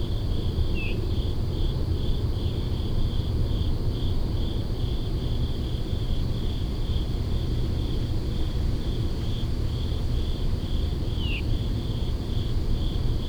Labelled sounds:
Veery (Catharus fuscescens)
- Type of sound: nocturnal flight call
- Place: Elkins Park, PA, United States
- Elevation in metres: 60
- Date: 2023-09-15 04:27